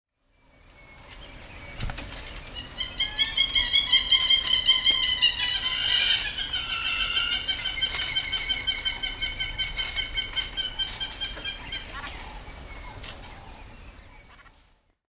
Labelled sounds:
Hamerkop (Scopus umbretta)
- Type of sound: call
- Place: Kafue National Park, Zambia
- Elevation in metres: 1100
- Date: 2023-08-27 08:00